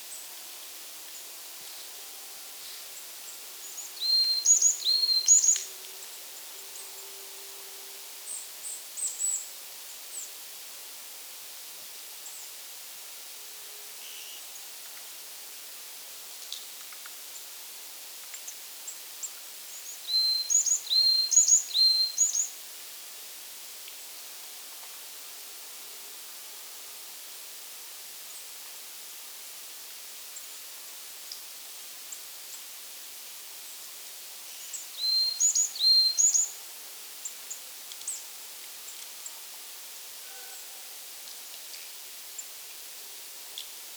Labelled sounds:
Varied Tit (Sittiparus varius)
- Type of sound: call, song
- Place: Suburbs of Sapporo, Hokkaido, Japan
- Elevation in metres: 10
- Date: 2024-02-12 07:25